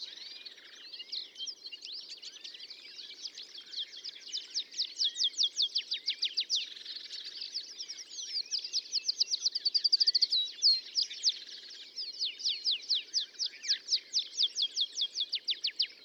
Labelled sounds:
Atlantic Canary (Serinus canaria)
- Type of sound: song